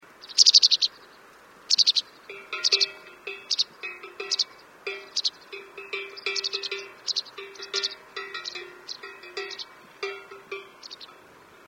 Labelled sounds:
White Wagtail (Motacilla alba)
- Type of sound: flight call
- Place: Bagergue, Val d'Aran, Catalunya, Spain
- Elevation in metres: 1400
- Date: 2021-08-29 10:30